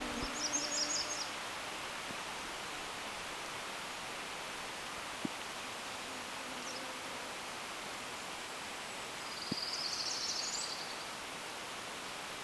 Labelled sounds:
Orange-crowned Warbler (Leiothlypis celata)
- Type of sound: song
- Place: Kintla Lake Trail GNP, Flathead County, Montana, United States
- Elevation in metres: 1200
- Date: 2017-06-15 14:04